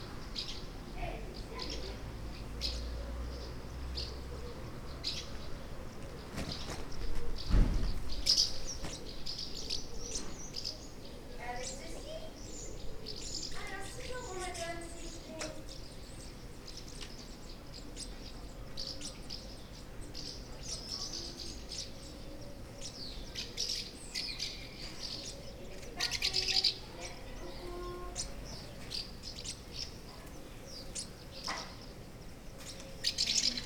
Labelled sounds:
Common House Martin (Delichon urbicum)
- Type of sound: begging call, flight call, hatchling or nestling
- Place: Arrondissement de Niort (near Celles-sur-Belle), Deux-Sèvres, Nouvelle-Aquitaine, France
- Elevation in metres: 110
- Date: 2022-08-24 10:00